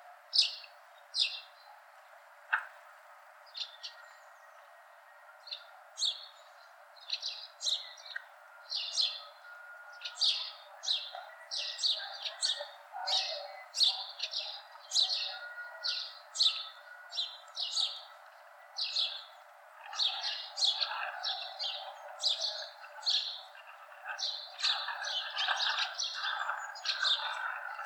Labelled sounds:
Eurasian Tree Sparrow (Passer montanus)
- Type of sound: song